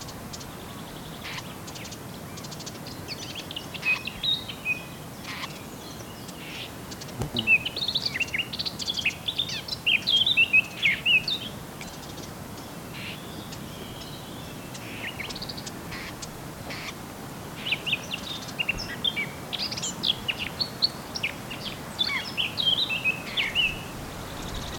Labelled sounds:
Red-backed Shrike (Lanius collurio)